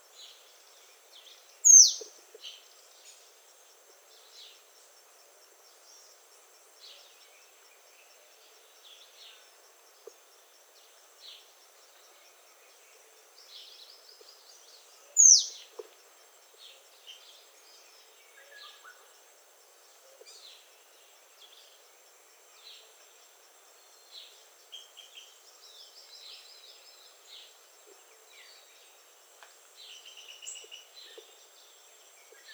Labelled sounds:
Greenish Elaenia (Myiopagis viridicata)
- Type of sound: call
- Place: Ayampe river valley, Ecuador
- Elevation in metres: 80
- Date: 2023-01-27 09:30